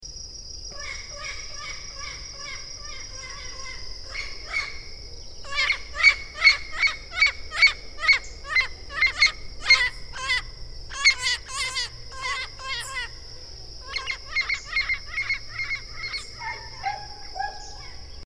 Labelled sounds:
Turquoise-fronted Amazon (Amazona aestiva)
- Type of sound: flight call
- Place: Margem do Rio Sesmarias, Bairro Ipiranga, Resende, Rio de Janeiro, Brazil
- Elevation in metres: 400
- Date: 2019-04-01 06:24
- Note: Gravador: iPhone 7 - app Voice Record Pro. Microfone: Parábola e microfone Boya BY-M1